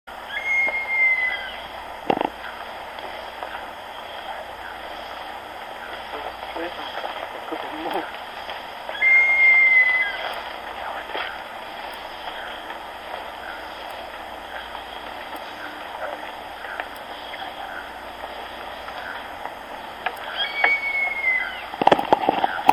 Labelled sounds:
Plumbeous Hawk (Cryptoleucopteryx plumbea)
- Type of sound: call
- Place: Rio Canandé Reserve, Esmeraldas, Ecuador
- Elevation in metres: 400
- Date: 2006-12-10
- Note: calls (while perched) to the beat of a Choco Toucan